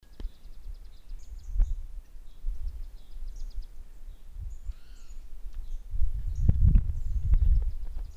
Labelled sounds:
Rufous-capped Warbler (Basileuterus rufifrons)
- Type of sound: alarm call, call
- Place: Hunter Canyon, Cochise County, Arizona, United States
- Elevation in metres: 1900
- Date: 2016-12-23 13:00